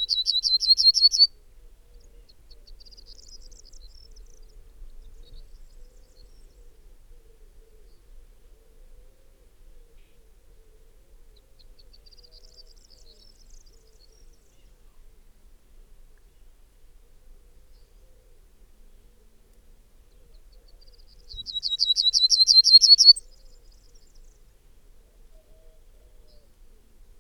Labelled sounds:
Yellowhammer (Emberiza citrinella)